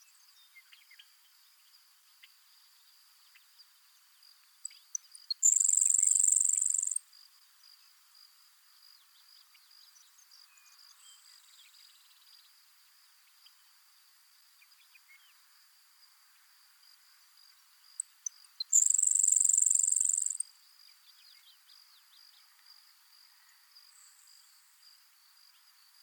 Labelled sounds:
Grasshopper Sparrow (Ammodramus savannarum)
- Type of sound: song